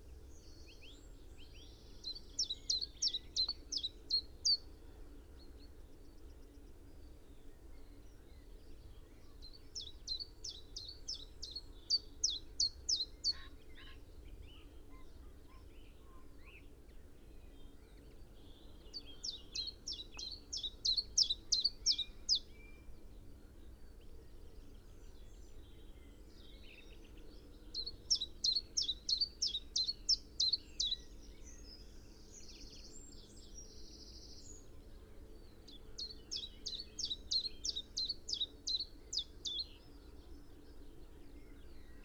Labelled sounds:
Common Chiffchaff (Phylloscopus collybita)
- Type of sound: song